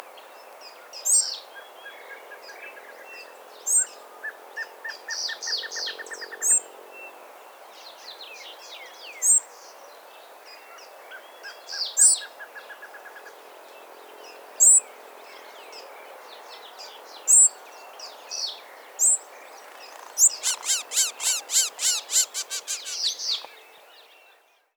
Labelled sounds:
Little Inca Finch (Incaspiza watkinsi)
- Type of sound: call, flight call
- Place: Gotas De Agua - Bosque Seco, Peru
- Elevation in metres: 700
- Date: 2023-12-15 07:00
- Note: chatter in flight given at the end of rec